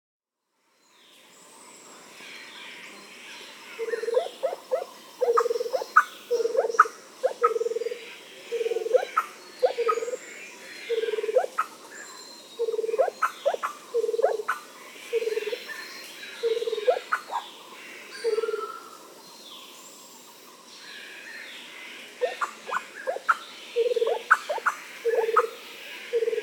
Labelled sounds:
Black Laughingthrush (Melanocichla lugubris)
- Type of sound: song
- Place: Fraser's Hill, Pahang, Malaysia
- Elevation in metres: 1200
- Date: 2019-09-12 08:00